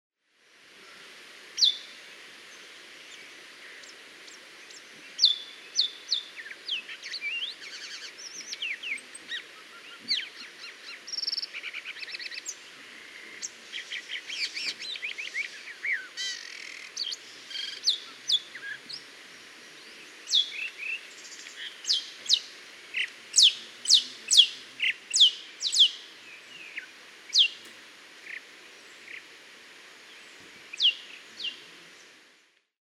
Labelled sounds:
White-faced Starling (Sturnornis albofrontatus)
- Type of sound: call, song
- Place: Martin's Lodge area, Sri Lanka
- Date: 2016-03-30 12:00